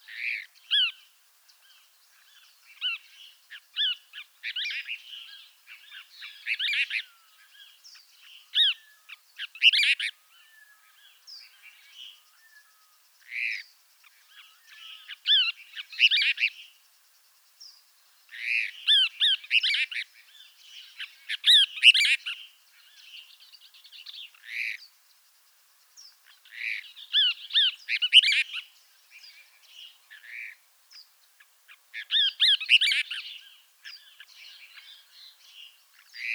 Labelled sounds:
Cassin's Kingbird (Tyrannus vociferans)